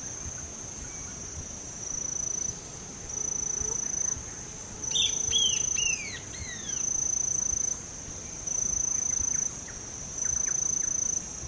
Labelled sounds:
Narrow-billed Woodcreeper (Lepidocolaptes angustirostris)